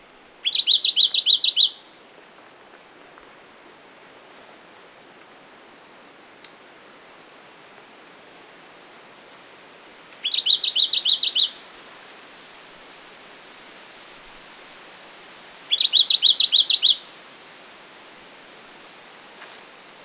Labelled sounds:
Rufous-throated Wren-Babbler (Spelaeornis caudatus)
- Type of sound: song
- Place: Bompu Camp Eagles Nest at 1950 m, India
- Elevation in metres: 1900
- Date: 2017-03-03 16:30
- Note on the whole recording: In undergrowth along forest road , a few 100m above the camp